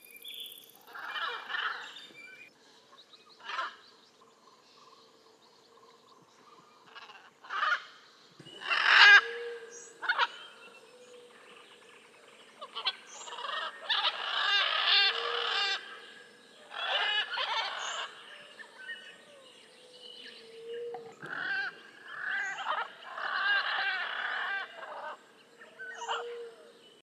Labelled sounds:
Blue-and-yellow Macaw (Ara ararauna)
- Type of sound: call